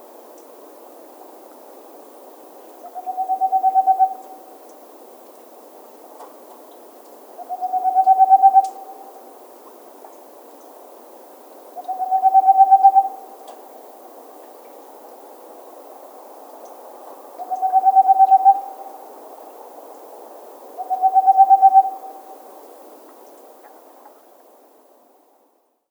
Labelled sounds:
Boreal Owl (Aegolius funereus)
- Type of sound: song